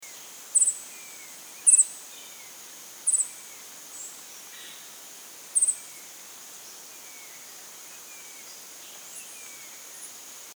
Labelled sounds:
Yellow-shouldered Grosbeak (Parkerthraustes humeralis)
- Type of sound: call
- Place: Maycu NR, Zamora Chinchipe, Ecuador
- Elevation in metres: 1000
- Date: 2018-04-01